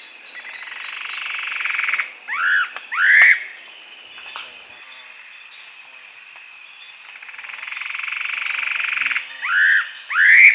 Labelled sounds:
Cryptic Treehunter (Cichlocolaptes mazarbarnetti)
- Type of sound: dawn song